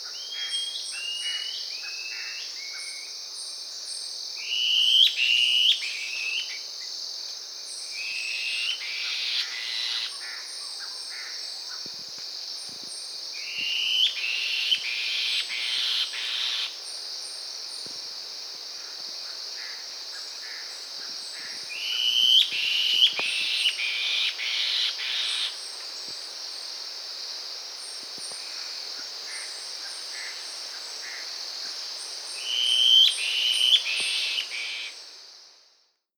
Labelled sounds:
White-throated Antbird (Oneillornis salvini)
- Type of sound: song